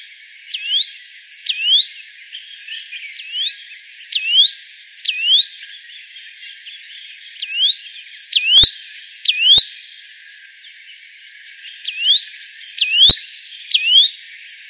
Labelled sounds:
Golden-breasted Bunting (Emberiza flaviventris)
- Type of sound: song
- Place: Kamembe, Rwanda
- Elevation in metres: 1500
- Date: 2008-05-28 13:06